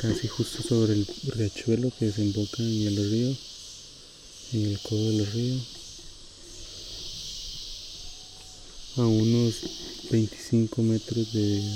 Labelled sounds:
Long-billed Hermit (Phaethornis longirostris)
- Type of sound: song